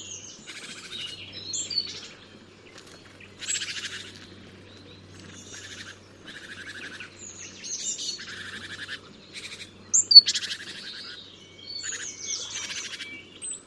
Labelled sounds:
Great Tit (Parus major)
- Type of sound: call